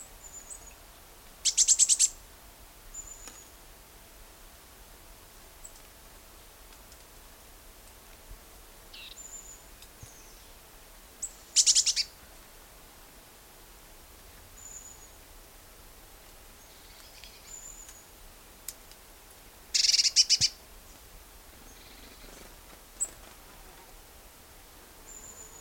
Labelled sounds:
Eurasian Blue Tit (Cyanistes caeruleus)
- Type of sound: song
- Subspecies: ogliastrae
- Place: Suartone, Corse-du-Sud, Corse, France
- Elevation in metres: 130
- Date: 2016-07-30 07:00